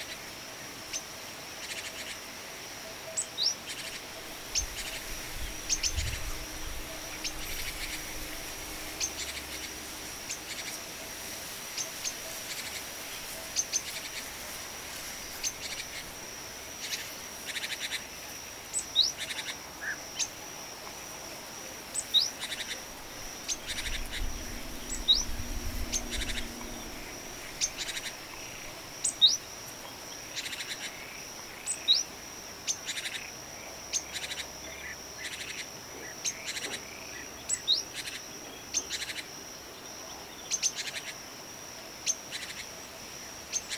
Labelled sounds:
Great Tit (Parus major)
- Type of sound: song